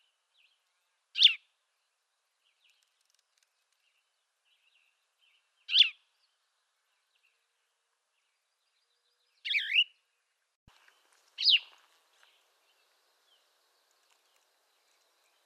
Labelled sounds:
Plumbeous Vireo (Vireo plumbeus)
- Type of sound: song